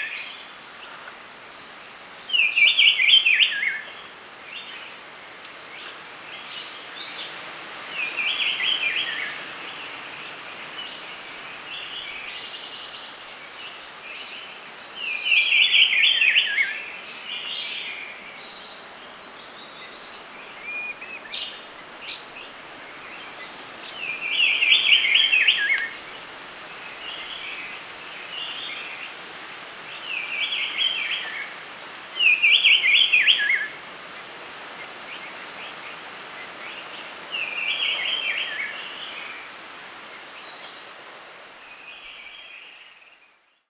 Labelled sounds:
Brown-cheeked Fulvetta (Alcippe poioicephala)
- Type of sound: song